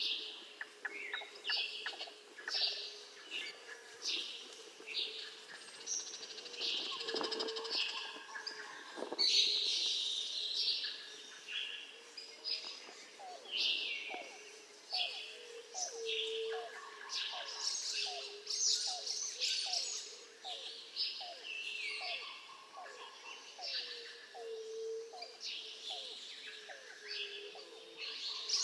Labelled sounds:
Yellow-billed Cuckoo (Coccyzus americanus)